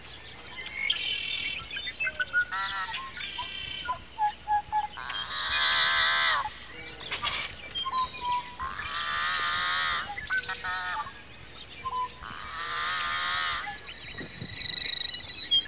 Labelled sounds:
Yellow-headed Blackbird (Xanthocephalus xanthocephalus)
- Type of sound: song
- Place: Pawnee National Grassland, Colorado, United States
- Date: 1991-06-20
- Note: a most bizarre song